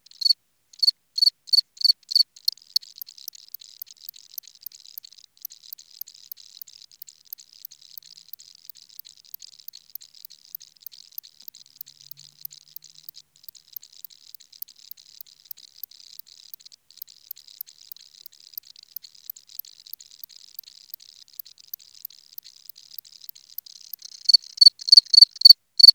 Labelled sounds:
Two-spotted Cricket (Gryllus bimaculatus)
- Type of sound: courtship song
- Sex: male
- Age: adult
- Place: from pet shop, Netherlands
- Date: 1993-02-05
- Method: studio recording
- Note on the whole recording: balts en stil, via mengpaneel, klep studio dicht, 19,5°C